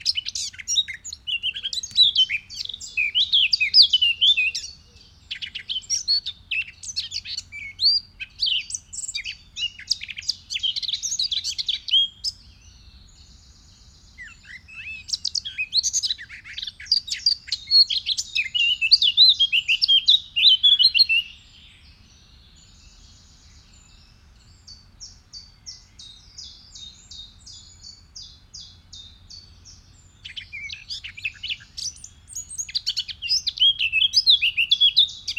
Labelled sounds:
Eurasian Blackcap (Sylvia atricapilla)
- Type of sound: song